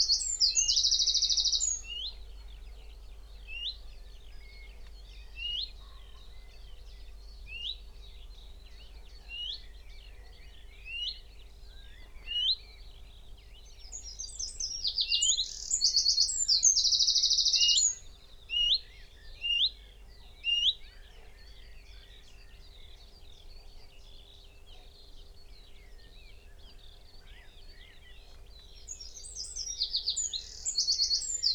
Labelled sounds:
Willow Warbler (Phylloscopus trochilus)